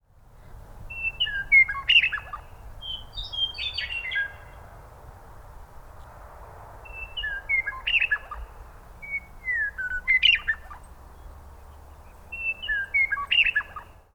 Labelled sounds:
Western Meadowlark (Sturnella neglecta)
- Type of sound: song
- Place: Crow Valley, Weld County, Colorado, United States
- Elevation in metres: 1500
- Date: 2017-03-30 1:32